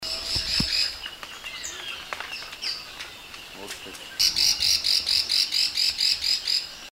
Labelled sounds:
Cardinal Woodpecker (Dendropicos fuscescens)
- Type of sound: call
- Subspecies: sharpii
- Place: Mankon Sacred Forest, Mankon, Cameroon
- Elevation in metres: 1300
- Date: 2012-04-03
- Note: Seen well at the edge of this small forest patch